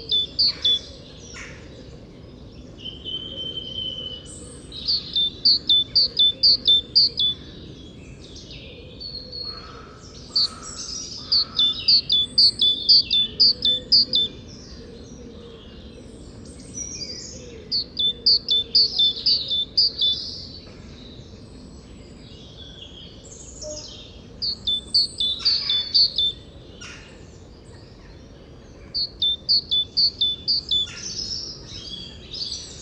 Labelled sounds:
Great Tit (Parus major)
- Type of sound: song